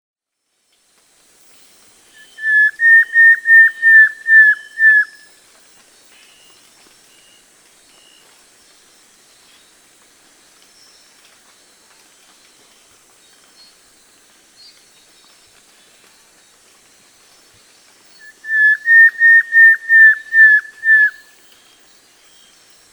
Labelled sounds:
Streak-chested Antpitta (Hylopezus perspicillatus)
- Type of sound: song
- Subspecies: periophthalmicus
- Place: Playa de Oro, Esmeraldas Province, Ecuador
- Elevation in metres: 250
- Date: 2012-02-24 17:10